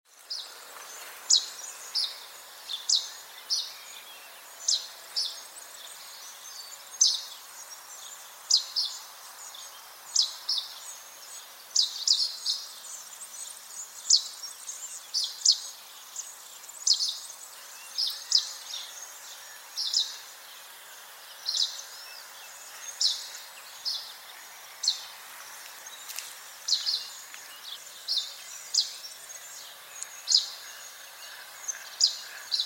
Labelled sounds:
Eurasian Tree Sparrow (Passer montanus)
- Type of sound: call, duet
- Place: Caniçal de Lanhelas, Caminha, Viana do Castelo, Portugal
- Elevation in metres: 10
- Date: 2022-06-17 10:04